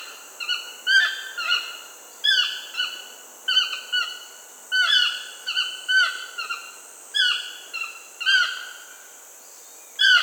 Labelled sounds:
Yellow-throated Toucan (Ramphastos ambiguus)
- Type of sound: song
- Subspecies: swainsonii
- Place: Achiote Road, Colón, Panama
- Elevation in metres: 30
- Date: 2019-01-26 10:00